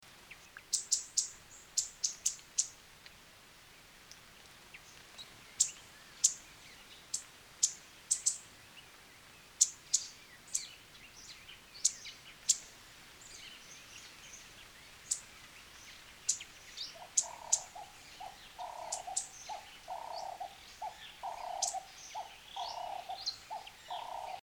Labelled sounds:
Long-tailed Cisticola (Cisticola angusticauda)
- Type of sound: call
- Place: Kasanka National Park, Zambia
- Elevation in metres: 1200
- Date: 2023-04-11 08:00